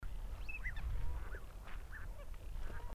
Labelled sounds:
Yellow-billed Teal (Anas flavirostris)
- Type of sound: call
- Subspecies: oxyptera
- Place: A 4 km al SW de Abra Pampa, Jujuy, Argentina
- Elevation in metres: 3500
- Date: 2012-02-13 09:00